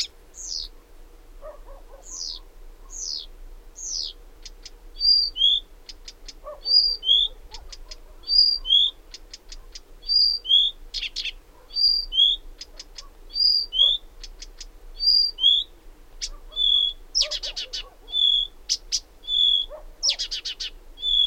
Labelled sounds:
Blyth's Reed Warbler (Acrocephalus dumetorum)
- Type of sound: song